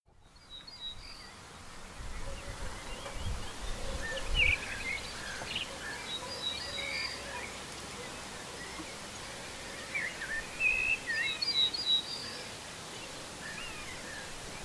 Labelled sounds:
Ortolan Bunting (Emberiza hortulana)
- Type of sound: song
- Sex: male
- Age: adult
- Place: Offida, Provincia di Ascoli Piceno, Marche, Italy
- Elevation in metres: 380
- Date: 2020-06-14 16:00
- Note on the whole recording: Around 0:45 trimmed a dozen of seconds because of a truck passing right in front of the recorder